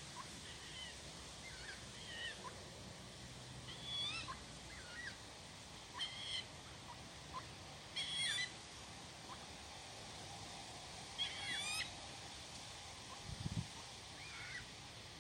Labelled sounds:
Eurasian Coot (Fulica atra)